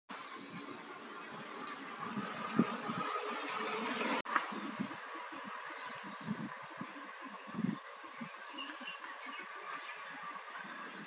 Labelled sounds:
Black-throated Bushtit (Aegithalos concinnus)
- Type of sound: song
- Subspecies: concinnus
- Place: Shanghai, Shanghai, China
- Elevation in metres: 0
- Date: 2021-04-26 09:00